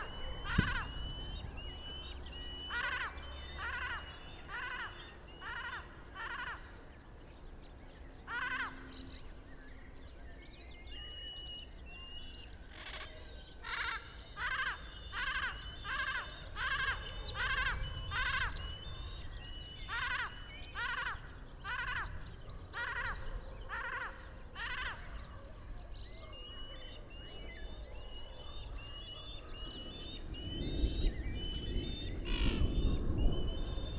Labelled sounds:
Yellow-headed Amazon (Amazona oratrix)
- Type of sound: call